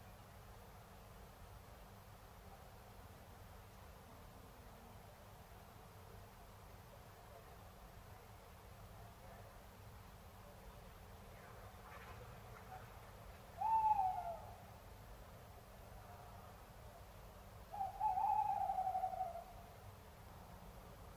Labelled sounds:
Tawny Owl (Strix aluco)
- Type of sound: song